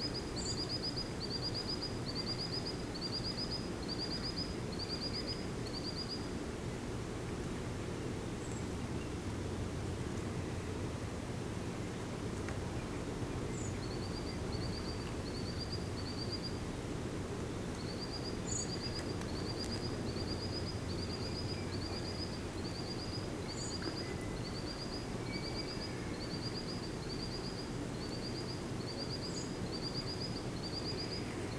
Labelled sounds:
Common Sandpiper (Actitis hypoleucos)
- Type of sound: call